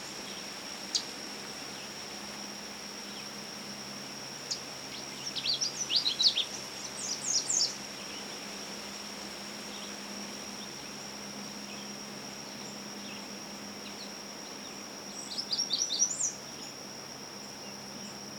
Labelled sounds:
Canada Warbler (Cardellina canadensis)